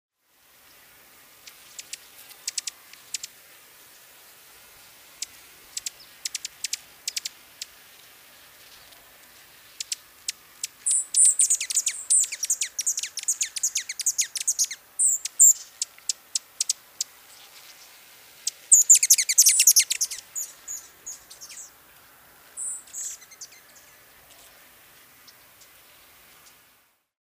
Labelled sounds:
Allen's Hummingbird (Selasphorus sasin)
- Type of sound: flight call
- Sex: male
- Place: Bird and Butterfly Garden, Tijuana River Valley Regional Park, San Diego Co, California, United States
- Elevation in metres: 10
- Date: 2018-11-11 09:00
- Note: male feeding and interacting